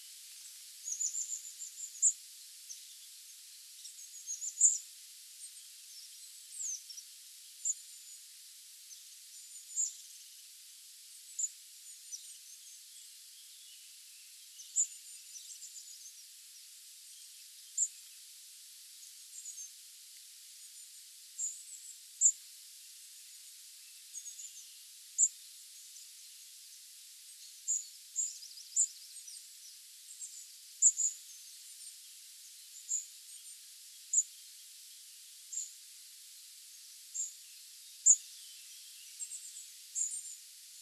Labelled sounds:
Eurasian Wren (Troglodytes troglodytes)
- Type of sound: begging call